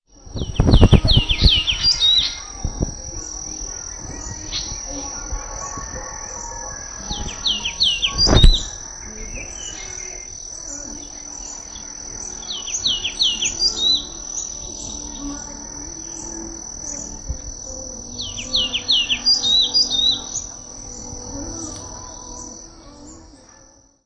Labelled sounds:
Elegant Tit (Pardaliparus elegans)
- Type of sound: song
- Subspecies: visayanus
- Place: Tabunan, Cebu, Philippines
- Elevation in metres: 500
- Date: 2014-03-02 07:30